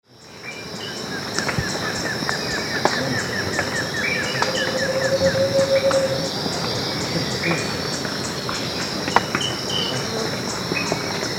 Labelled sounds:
Scaled Antpitta (Grallaria guatimalensis)
- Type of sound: song
- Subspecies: regulus
- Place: Morona-Santiago: e-slope Cord. de Cutucú: Uuntsuants, Ecuador
- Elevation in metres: 880
- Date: 2002-01-30 06:20